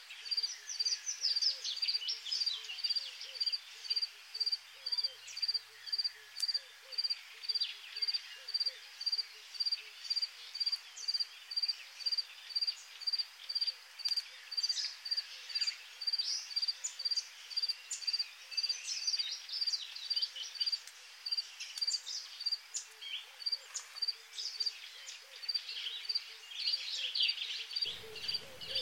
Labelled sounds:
Willow Warbler (Phylloscopus trochilus)
- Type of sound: call, song, subsong
- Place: Masai Lodge Nairobi, Kenya
- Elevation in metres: 1500
- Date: 2011-11-25 06:00
- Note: Zoom H4n Røde videomic